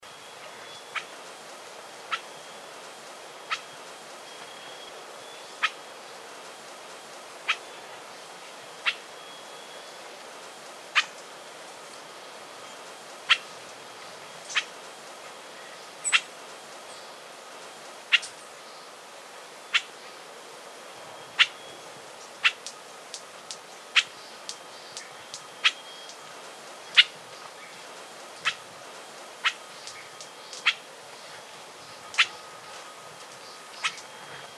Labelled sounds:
Diademed Tanager (Stephanophorus diadematus)
- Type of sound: call
- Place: Pico da Caledônia, Nova Friburgo, Rio de Janeiro, Brazil
- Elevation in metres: 1600
- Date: 2017-06-07 14:25
- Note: DCB 734-5